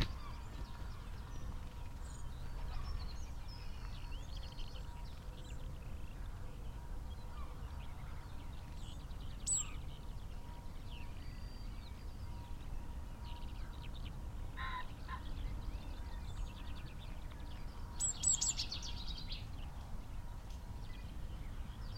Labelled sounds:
Common Chaffinch (Fringilla coelebs)